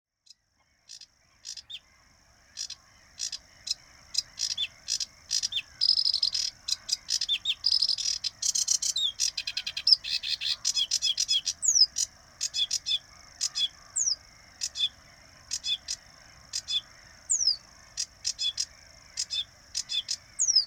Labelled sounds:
Sedge Warbler (Acrocephalus schoenobaenus)
- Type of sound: song
- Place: Kærupholme, Frøstrup, Thisted Municipality, North Denmark Region, Denmark
- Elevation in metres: 0
- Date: 2016-05-07 02:00